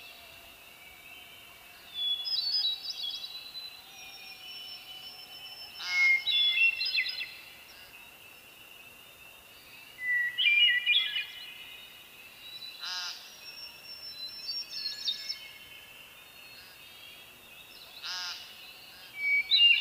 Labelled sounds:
Hermit Thrush (Catharus guttatus)
- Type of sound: song